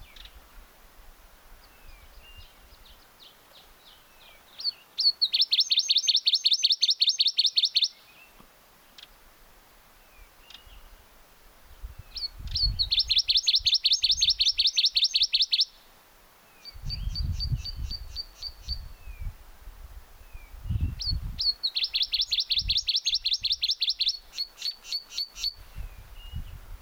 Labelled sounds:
Barratt's Warbler (Bradypterus barratti)
- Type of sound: call